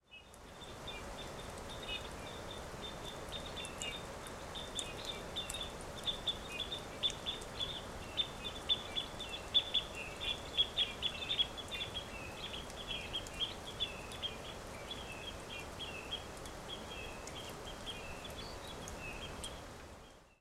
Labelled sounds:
Parrot Crossbill (Loxia pytyopsittacus)
- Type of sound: flight call
- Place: Norum, Robertsfors Ö, Robertsfors Municipality, Västerbottens län, Sweden
- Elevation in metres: 0
- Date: 2023-10-20 08:00
- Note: SNR 29dB (ISO/ITU). Call type N21